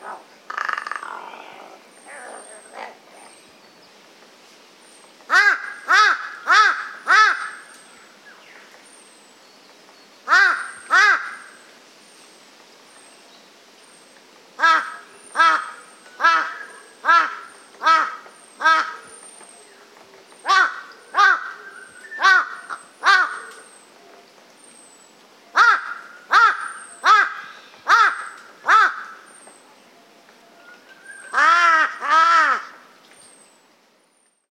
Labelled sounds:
Carrion Crow (Corvus corone)
- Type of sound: call